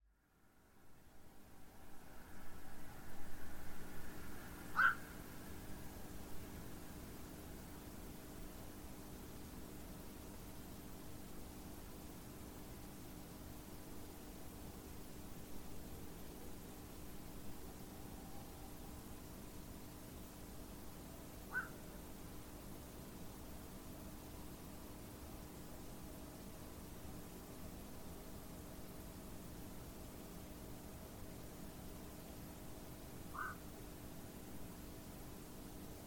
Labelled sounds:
Black-crowned Night Heron (Nycticorax nycticorax)
- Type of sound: nocturnal flight call
- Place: Villa Mattoni, TE, Italy
- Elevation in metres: 260
- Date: 2022-04-06 02:30